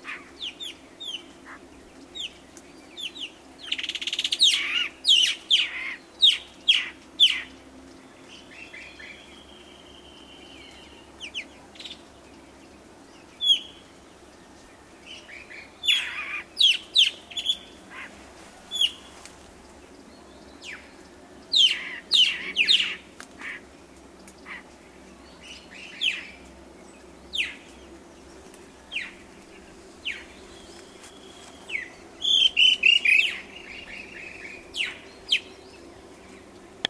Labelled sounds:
Rufous-necked Laughingthrush (Pterorhinus ruficollis)
- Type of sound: song